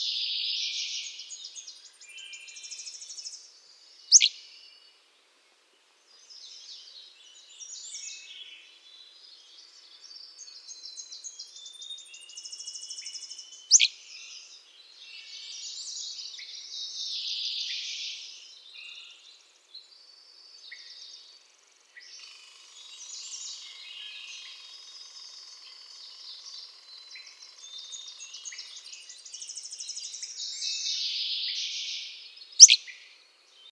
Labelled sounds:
Hammond's Flycatcher (Empidonax hammondii)